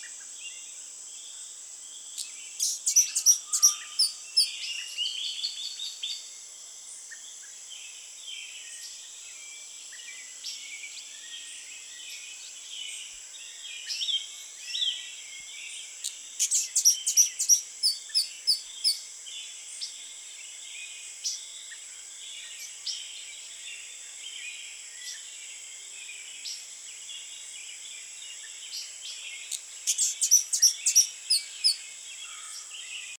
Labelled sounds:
Golden-tailed Sapphire (Chrysuronia oenone)
- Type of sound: song